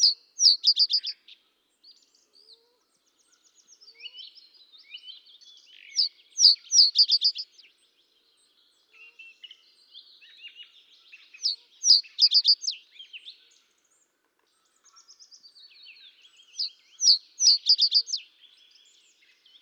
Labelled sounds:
Common Reed Bunting (Emberiza schoeniclus)
- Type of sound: song